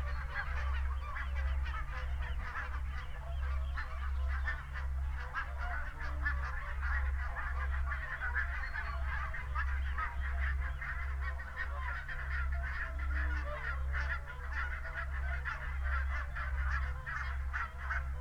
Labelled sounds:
Barnacle Goose (Branta leucopsis)